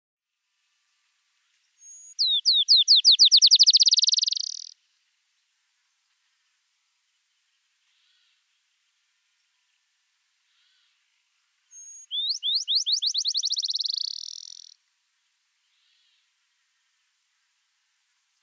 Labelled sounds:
Black-chinned Sparrow (Spizella atrogularis)
- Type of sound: song
- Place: Otay Mountain, near Dulzura, San Diego County, California, United States
- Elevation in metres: 1000
- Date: 2013-03-28 08:59
- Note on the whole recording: in chaparral